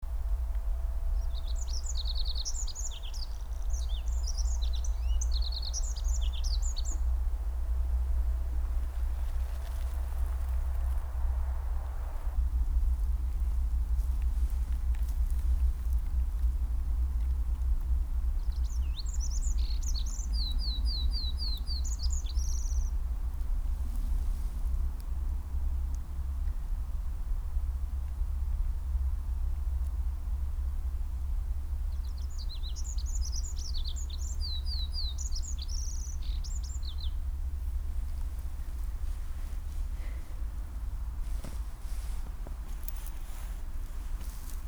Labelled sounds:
Olive-backed Pipit (Anthus hodgsoni)
- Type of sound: song
- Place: Noyabrsk, Gorod Noyabr'sk, Yamalo-Nenetskiy, Russian Federation
- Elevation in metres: 100
- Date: 2018-05-28 08:00